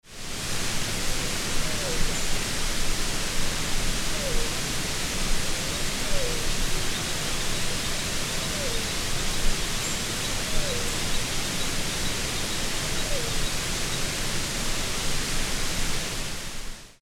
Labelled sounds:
Beautiful Fruit Dove (Ptilinopus pulchellus)
- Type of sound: song
- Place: Baia River, Western Province, Papua New Guinea
- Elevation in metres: 350
- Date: 2008-02-11 16:15